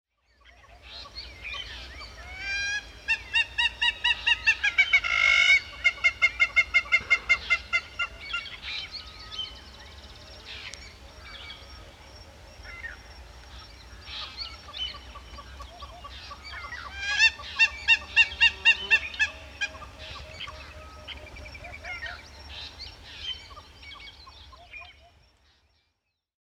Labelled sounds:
Hamerkop (Scopus umbretta)
- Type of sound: call
- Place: Manyeleti Game Reserve, South Africa
- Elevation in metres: 360
- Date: 2023-08-31 07:30